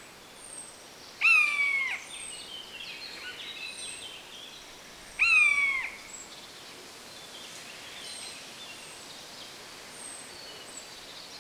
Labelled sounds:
Common Buzzard (Buteo buteo)
- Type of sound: call